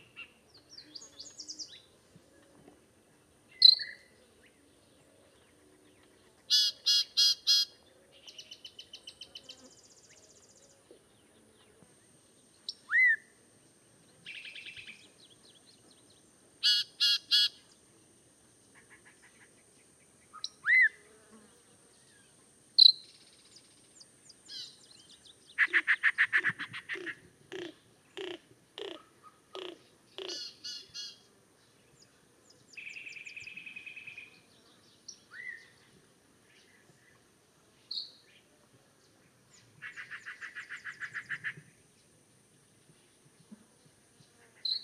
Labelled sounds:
Yellow-breasted Chat (Icteria virens)
- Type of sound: song